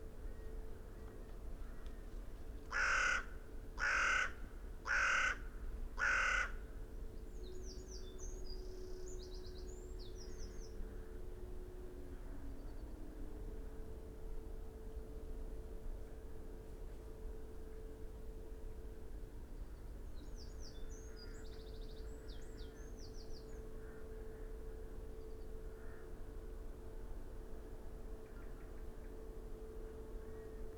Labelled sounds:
Carrion Crow (Corvus corone)
- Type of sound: call
- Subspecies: corone
- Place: Ryedale District (near West Heslerton), North Yorkshire, England, United Kingdom
- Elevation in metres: 150
- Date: 2020-09-29 06:35